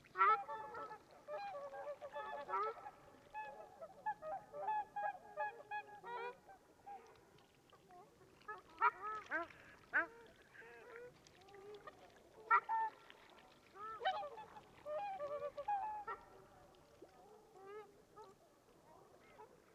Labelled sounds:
Whooper Swan (Cygnus cygnus)
- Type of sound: song